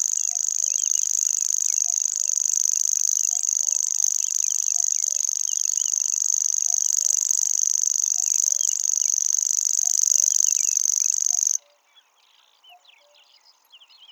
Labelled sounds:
Common Grasshopper Warbler (Locustella naevia)
- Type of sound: song